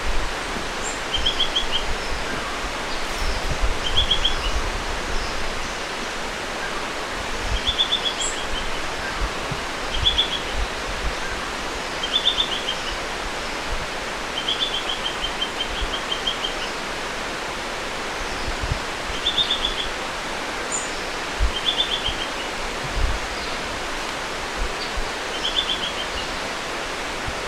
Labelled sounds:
Orange-bellied Manakin (Lepidothrix suavissima)
- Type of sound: call
- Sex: female
- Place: La Escalera - Canaima National Park - Venezuela, Venezuela
- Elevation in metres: 1400
- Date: 2017-01-29 19:00